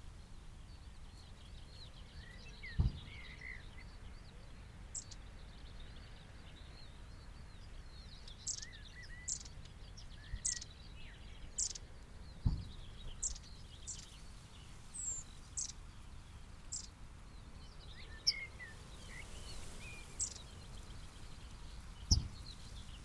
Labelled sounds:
Common Whitethroat (Curruca communis)
- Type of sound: song